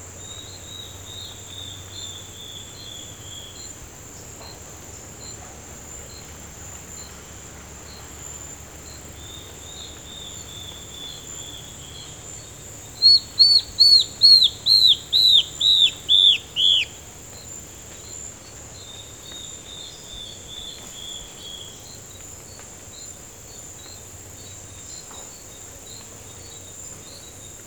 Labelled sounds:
Yellow-browed Antbird (Hypocnemis hypoxantha)
- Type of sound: song